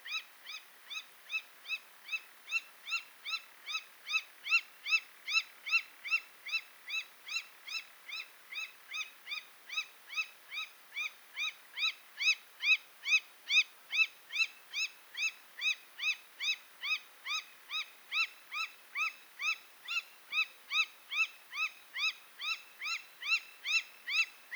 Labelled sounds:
African Wattled Lapwing (Vanellus senegallus)
- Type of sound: call